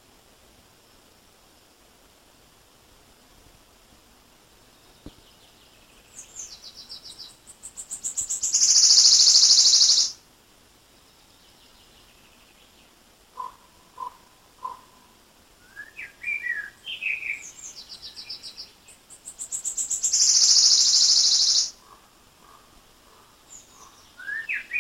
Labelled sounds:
Wood Warbler (Phylloscopus sibilatrix)